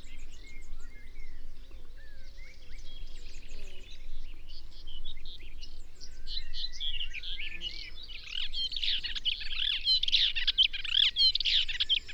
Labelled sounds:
Upcher's Warbler (Hippolais languida)
- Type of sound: song